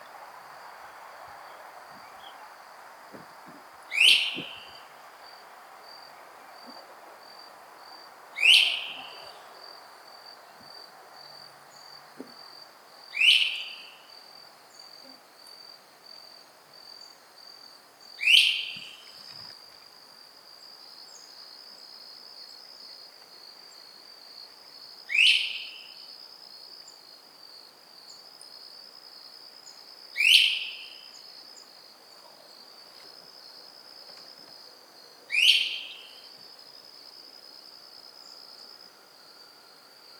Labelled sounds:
Great Crested Flycatcher (Myiarchus crinitus)
- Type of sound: call
- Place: Mayo, Lafayette County, Florida, United States
- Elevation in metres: 10
- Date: 2019-04-05 07:30
- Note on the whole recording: Noise reduction applied in Audacity